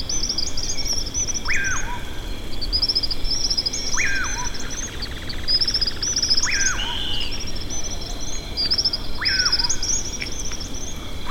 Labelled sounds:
Tropical Kingbird (Tyrannus melancholicus)
- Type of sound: dawn song